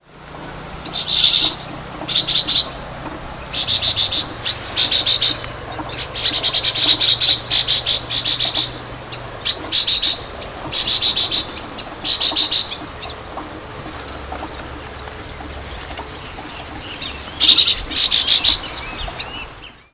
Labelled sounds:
Chestnut-bellied Euphonia (Euphonia pectoralis)
- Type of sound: song
- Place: Jaguareguava valley, Bertioga, São Paulo State, Brazil
- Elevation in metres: 5
- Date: 2012-08-17